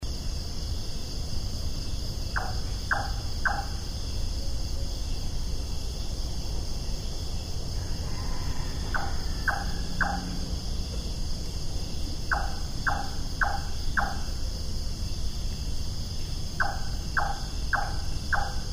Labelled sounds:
Large-tailed Nightjar (Caprimulgus macrurus)
- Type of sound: song
- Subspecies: bimaculatus
- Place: Kuala Selangor, Selangor, Malaysia
- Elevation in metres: 3
- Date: 2011-09-11 20:00